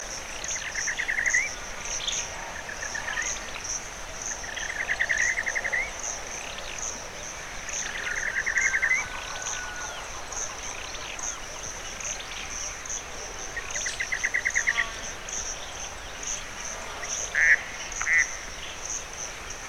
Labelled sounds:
Least Nighthawk (Chordeiles pusillus)
- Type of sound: song
- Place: Lagoa Grande area, Pernambuco, Brazil
- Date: 2004-01-27 18:00
- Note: ID certainty 100%. (Archiv. tape 303 side A track 21 seq. B)